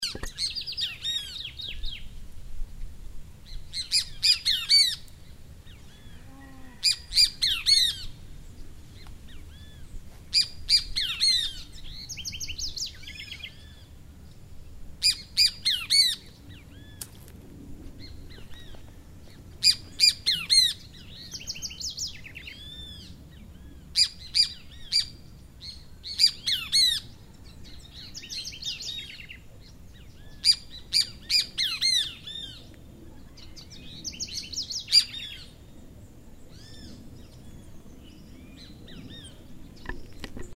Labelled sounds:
Great Kiskadee (Pitangus sulphuratus)
- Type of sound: song
- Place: Copacabana, Antioquia, Colombia
- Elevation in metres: 2000
- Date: 2016-01-28 09:40